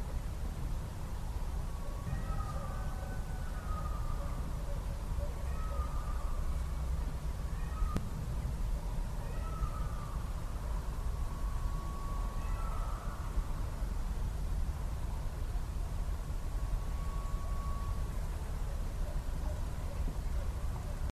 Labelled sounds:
Indian Peafowl (Pavo cristatus)
- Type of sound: call